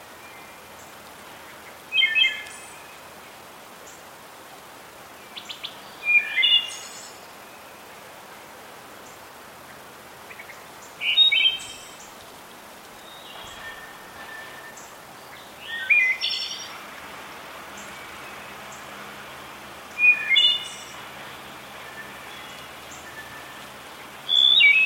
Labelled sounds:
Wood Thrush (Hylocichla mustelina)
- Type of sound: song